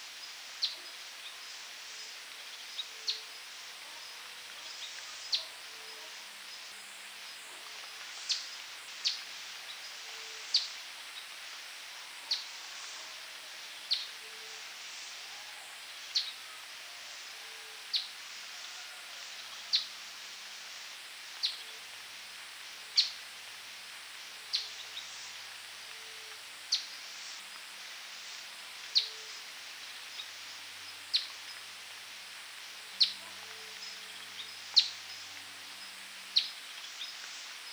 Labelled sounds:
Ruby-crowned Tanager (Tachyphonus coronatus)
- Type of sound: call
- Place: Córrego da Capivara, Cotia, São Paulo, Brazil
- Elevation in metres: 820
- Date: 1995-01-18 18:31